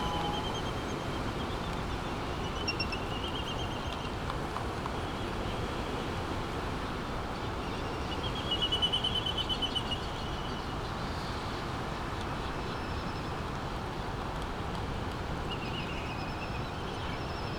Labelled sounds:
Laysan Albatross (Phoebastria immutabilis)
- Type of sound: display